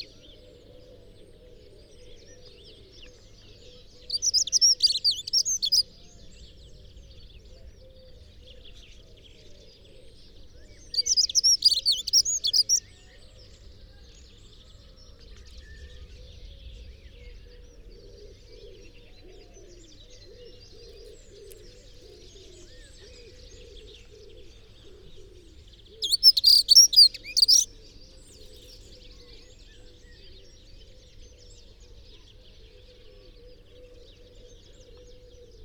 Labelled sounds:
Dunnock (Prunella modularis)
- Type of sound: song